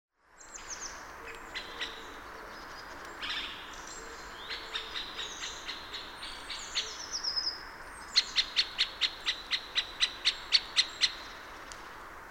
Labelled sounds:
Middle Spotted Woodpecker (Dendrocoptes medius)
- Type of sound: call
- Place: Lier, Antwerp, Flanders, Belgium
- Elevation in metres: 20
- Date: 2021-01-23 10:00